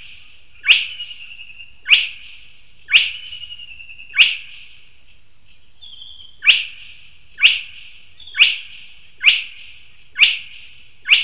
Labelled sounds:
Spotted Crake (Porzana porzana)
- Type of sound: song